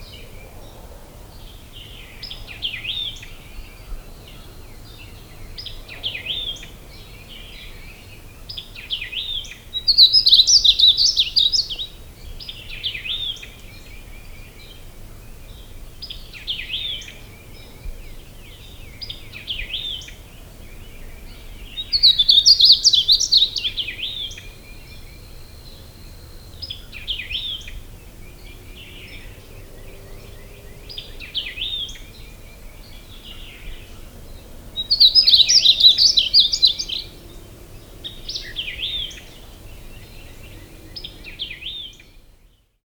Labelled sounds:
Painted Bunting (Passerina ciris)
- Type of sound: song